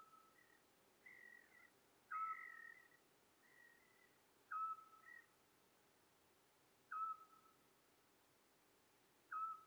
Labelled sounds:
Black-headed Gull (Chroicocephalus ridibundus)
- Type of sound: call, flight call, nocturnal flight call
- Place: Arrondissement d'Aix-en-Provence (near Lambesc), Bouches-du-Rhône, Provence-Alpes-Côte d'Azur, France
- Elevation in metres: 200
- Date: 2023-04-12 00:00